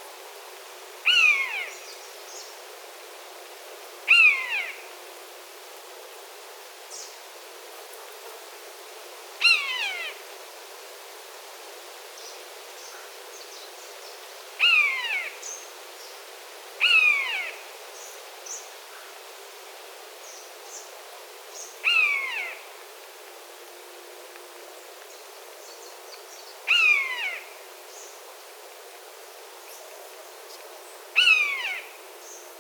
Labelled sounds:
Common Buzzard (Buteo buteo)